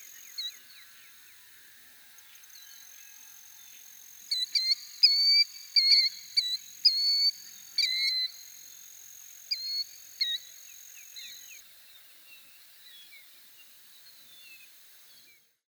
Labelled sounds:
Killdeer (Charadrius vociferus)